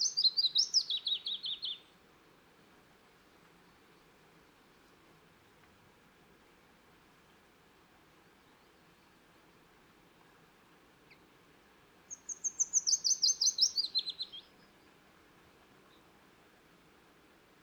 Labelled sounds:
Willow Warbler (Phylloscopus trochilus)
- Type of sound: song